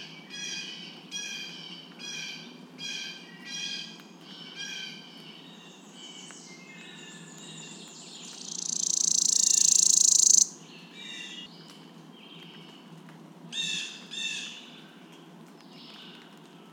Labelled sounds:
Worm-eating Warbler (Helmitheros vermivorum)
- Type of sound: song